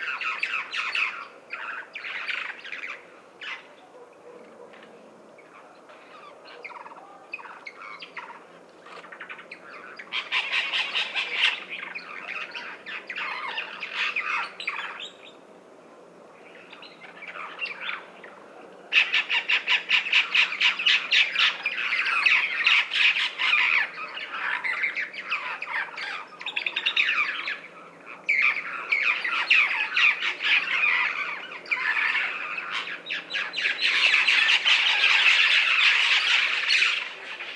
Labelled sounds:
White-fronted Amazon (Amazona albifrons)